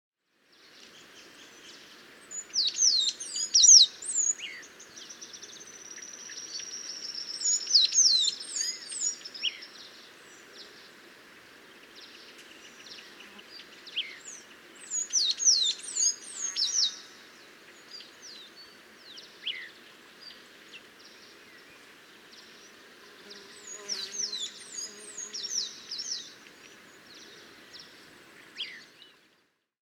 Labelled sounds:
Sayaca Tanager (Thraupis sayaca)
- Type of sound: song
- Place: Potreros de Yala, Jujuy, Argentina
- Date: 2013-10-19 09:00